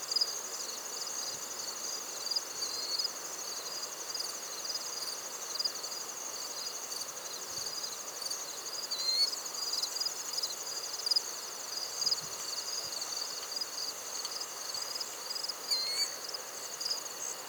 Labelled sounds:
Killdeer (Charadrius vociferus)
- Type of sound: alarm call